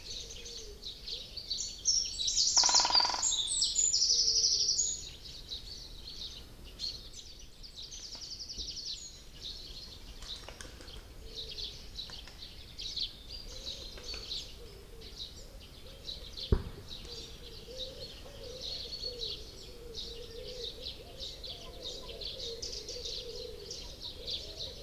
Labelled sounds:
Great Spotted Woodpecker (Dendrocopos major)
- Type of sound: drumming
- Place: Ryedale District (near West Lutton), North Yorkshire, England, United Kingdom
- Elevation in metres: 110
- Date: 2016-03-25 06:20
- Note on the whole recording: Great spotted woodpecker drumming ... not filtered ... binaural dummy head ... time edited